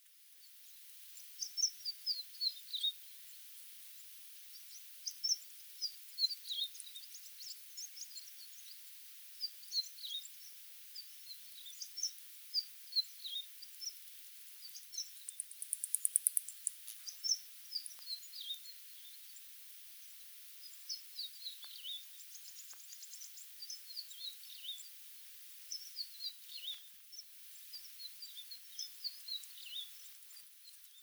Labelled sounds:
Short-winged Cisticola (Cisticola brachypterus)
- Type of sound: song
- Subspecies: brachypterus
- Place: Mbuela, Kisantu, Bas-Congo, Congo (Democratic Republic)
- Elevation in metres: 550
- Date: 2017-03-25 12:00